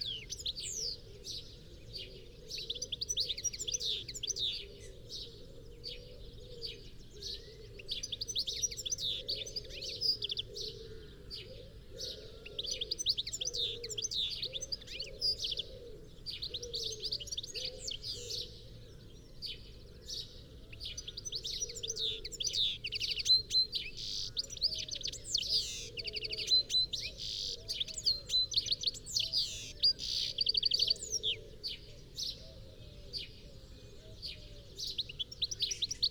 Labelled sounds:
European Goldfinch (Carduelis carduelis)
- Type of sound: song